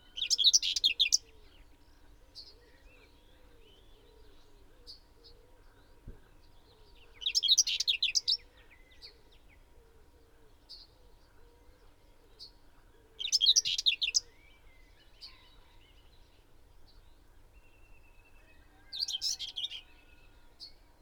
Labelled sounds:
Common Whitethroat (Curruca communis)
- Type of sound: song